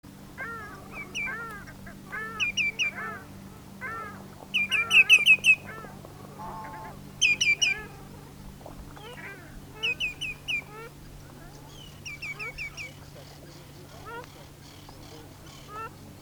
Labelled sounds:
Common Greenshank (Tringa nebularia)
- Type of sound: flight call
- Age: adult
- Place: Tonya Avangardnaya, Kamyzyaksky District, Astrakhan Oblast, Russian Federation
- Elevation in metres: -30
- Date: 2023-09-08 18:30